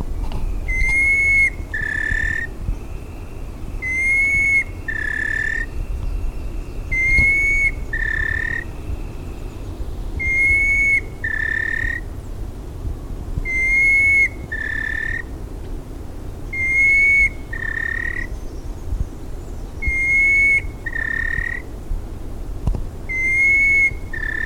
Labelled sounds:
Muisca Antpitta (Grallaria rufula)